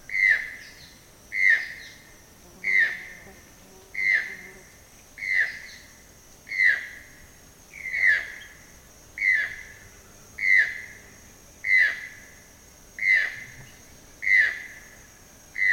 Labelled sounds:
Channel-billed Toucan (Ramphastos vitellinus)
- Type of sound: song